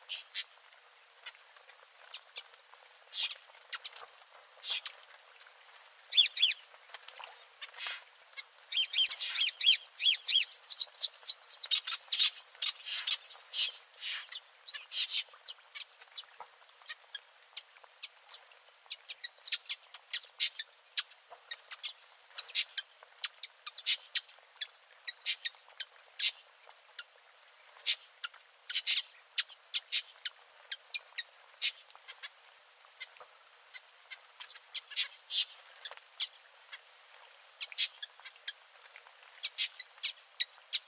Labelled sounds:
Black-headed Weaver (Ploceus melanocephalus)